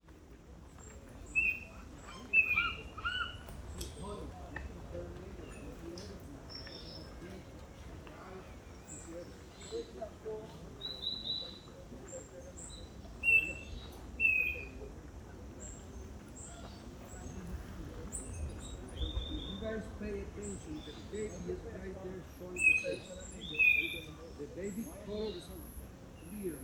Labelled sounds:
Chestnut-backed Antbird (Poliocrania exsul)
- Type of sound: song
- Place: Parque Naccional Manuel Antonio, Costa Rica
- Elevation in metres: 80
- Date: 2023-05-03 09:00